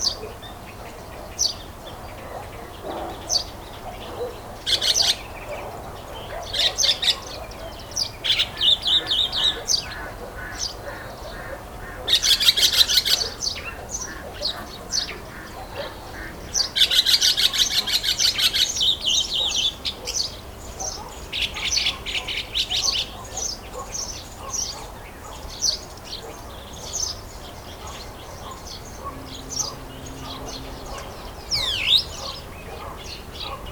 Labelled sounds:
Daurian Starling (Agropsar sturninus)